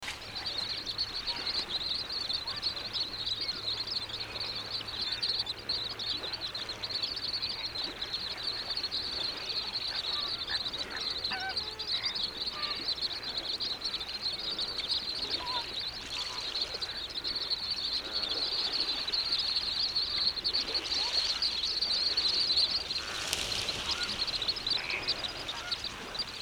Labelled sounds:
Little Stint (Calidris minuta)
- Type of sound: call
- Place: Abiata-Shalla National Park, Ethiopia
- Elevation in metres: 1600
- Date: 2014-12-29 08:00
- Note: calls from a flock of at least a hundred birds flying over mudflats at the edge of a large alkaline lake